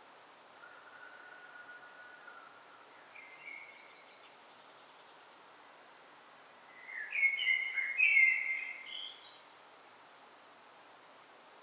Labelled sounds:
Common Blackbird (Turdus merula)
- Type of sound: song